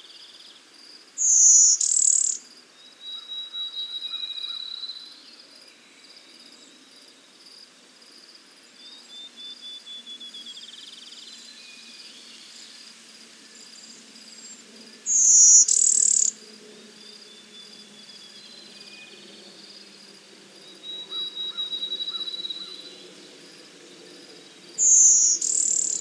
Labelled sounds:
Blue-winged Warbler (Vermivora cyanoptera)
- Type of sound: song